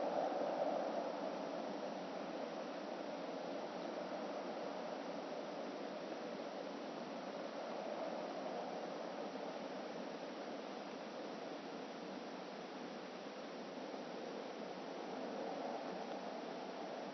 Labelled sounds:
Tawny Owl (Strix aluco)
- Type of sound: song